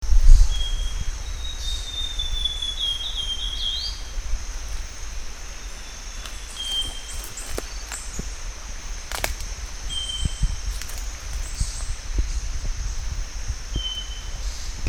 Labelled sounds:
Southern Nightingale-Wren (Microcerculus marginatus)
- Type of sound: call
- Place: Reserva Biologica Colonso-Chalupas, Ecuador
- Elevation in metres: 750
- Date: 2016-05-17 08:00